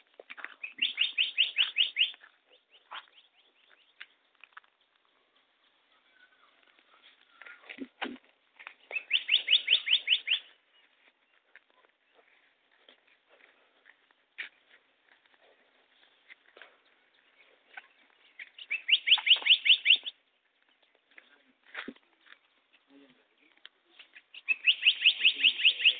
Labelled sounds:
Black-headed Cuckooshrike (Lalage melanoptera)
- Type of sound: call
- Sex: male
- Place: Melghat Tiger Reserve, Maharashtra, India
- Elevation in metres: 650
- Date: 2013-08-17 13:04
- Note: I cut this call from a long recording as I was noting down the features of this bird using the microphone of my phone. This was the first time I had seen this bird. It was sitting on a tree which was nearly 30 feet away from me and the bird was sitting on a branch that was nearly 20 feet high. The habitat was moist deciduous patch of a forest. The bird I spotted was male. I checked from Grimmett-Inskipp (my field guide) and quickly recognized it due to its dark slaty-grey head, white belly and pale grey color everywhere else with broad pale fringes on its coverts and tertials. The bird was simply sitting on a branch and calling regularly. It was getting responses from different individual of same species which was farther from that tree